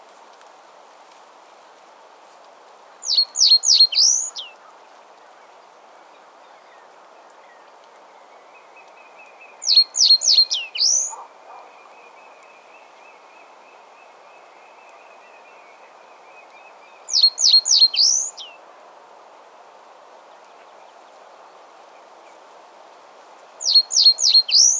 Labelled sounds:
Common Reed Bunting (Emberiza schoeniclus)